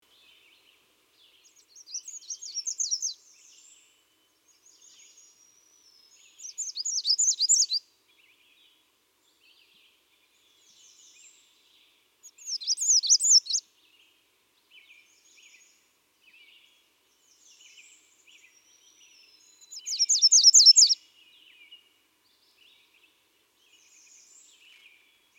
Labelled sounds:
American Redstart (Setophaga ruticilla)
- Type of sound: song
- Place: North Shore, Madeline Island, Ashland, Wisconsin, United States
- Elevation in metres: 200
- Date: 2013-06-24 06:22
- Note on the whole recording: Subadult male (only a few black feathers replacing immature plumage) singing from within thick maple growth at edge of yard in birch-dominated woodland. Drawn out for visual confirmation by playback of its own song. Same individual as XC139937